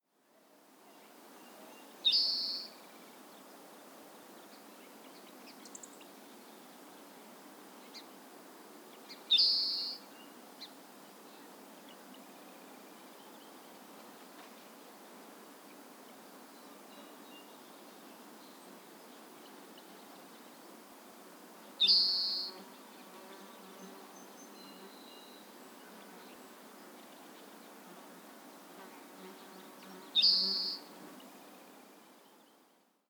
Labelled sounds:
Spotted Towhee (Pipilo maculatus)
- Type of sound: song
- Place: Laguna Lake, San Luis Obispo County, California, United States
- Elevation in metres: 40
- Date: 2020-05-26 17:39